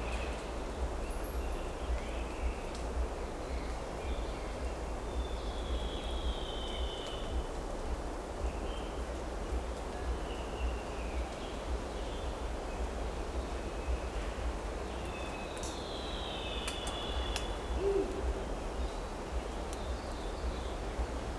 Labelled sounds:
Ural Owl (Strix uralensis)